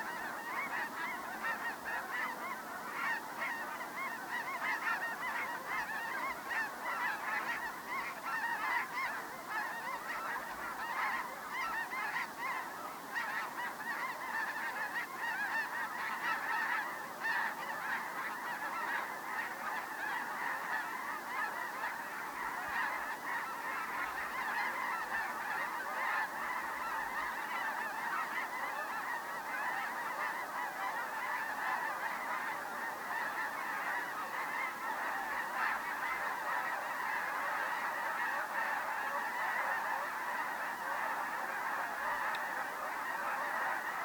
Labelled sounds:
Snow Goose (Anser caerulescens)
- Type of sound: call